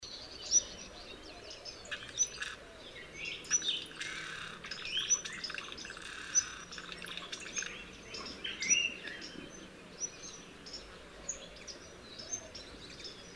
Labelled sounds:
Blue-throated Mountaingem (Lampornis clemenciae)
- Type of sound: song
- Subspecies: bessophilus
- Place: Portal, Arizona, United States
- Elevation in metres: 1400
- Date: 2016-05-24 07:26
- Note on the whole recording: inside a juniper, 3-4m up; another doing seep song in the same juniper clump